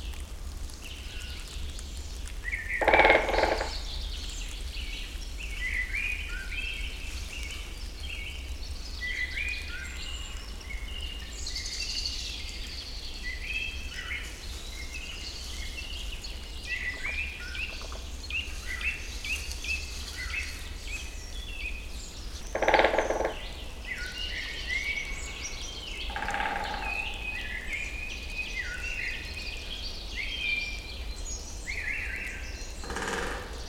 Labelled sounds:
Great Spotted Woodpecker (Dendrocopos major)